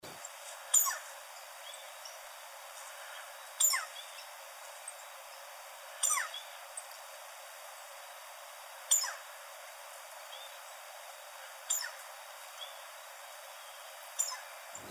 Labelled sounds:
Robust Woodpecker (Campephilus robustus)
- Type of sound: call
- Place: Urupema, Santa Catarina, Brazil
- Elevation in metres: 1400
- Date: 2012-05-28 17:00